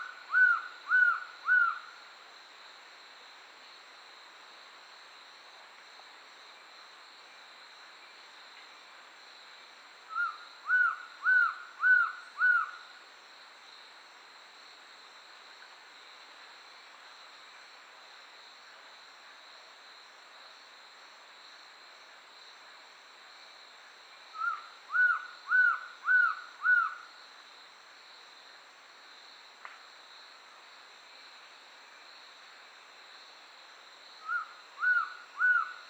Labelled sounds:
Black-throated Trogon (Trogon rufus)